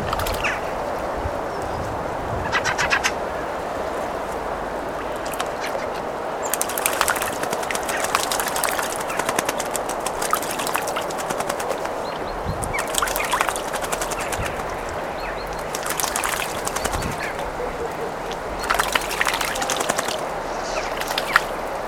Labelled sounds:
Hooded Crow (Corvus cornix)
- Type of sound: call